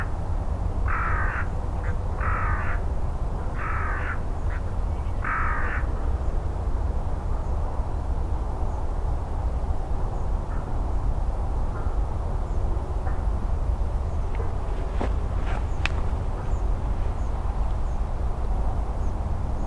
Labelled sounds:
Spotted Flycatcher (Muscicapa striata)
- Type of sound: call
- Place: Chaudfontaine, Liège, Wallonie, Belgium
- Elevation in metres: 100
- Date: 2022-08-25 10:00